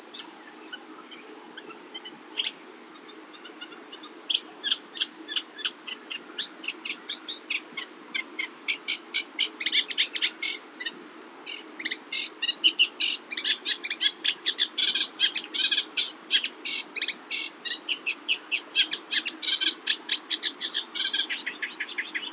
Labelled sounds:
Eurasian Reed Warbler (Acrocephalus scirpaceus)
- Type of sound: song
- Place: Jardin Aquatique Jean Couty, Lyon, Rhône, Auvergne-Rhône-Alpes, France
- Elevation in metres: 170
- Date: 2016-06-07 16:00
- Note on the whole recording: Recorded using mobile phone in AAC format and converted to MP3 using Audacity for editing. Highpass filter 300 hz; sound source located in reeds in artificial urban pond